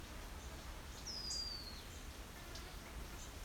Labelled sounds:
Greenish Elaenia (Myiopagis viridicata)
- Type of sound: call
- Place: Sima de las Cotorras, Ocozocoautla de Espinosa, Chiapas, Mexico
- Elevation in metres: 850
- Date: 2017-10-30 11:00
- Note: Recording amplified. Habitat is thorn scrub. Thanks to James Bradley for ID assistance